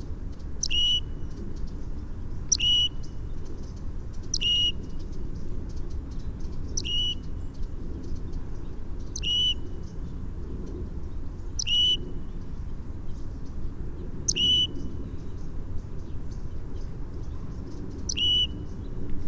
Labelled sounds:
Loggerhead Shrike (Lanius ludovicianus)